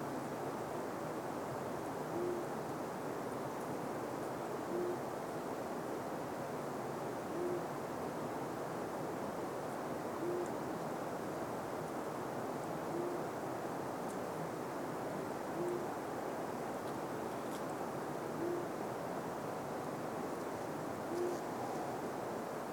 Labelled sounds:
Long-eared Owl (Asio otus)
- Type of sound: song